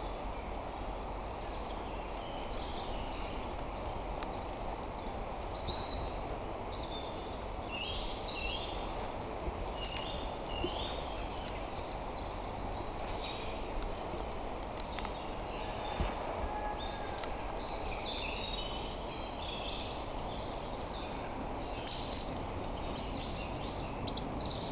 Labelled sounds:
Short-toed Treecreeper (Certhia brachydactyla)